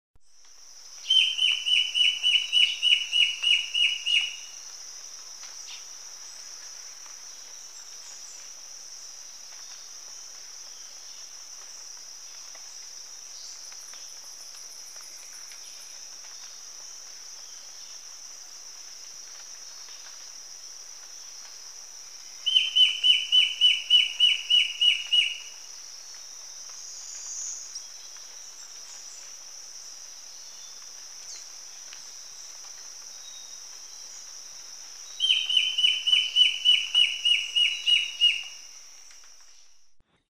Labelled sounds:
Zeledon's Antbird (Percnostola zeledoni)
- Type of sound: song
- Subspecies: berlepschi
- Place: Pichincha: 1 km SSW Tandayapa, Ecuador
- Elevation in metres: 1750